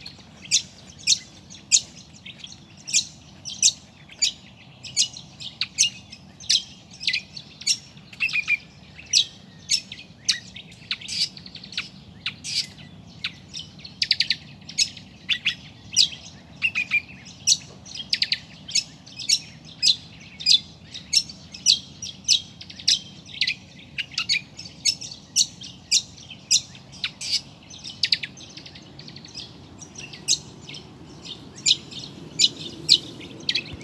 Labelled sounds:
Brown Honeyeater (Lichmera indistincta)
- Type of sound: dawn song